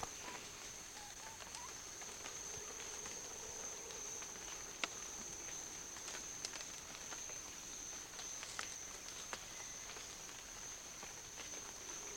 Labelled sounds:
Salvin's Curassow (Mitu salvini)
- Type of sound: call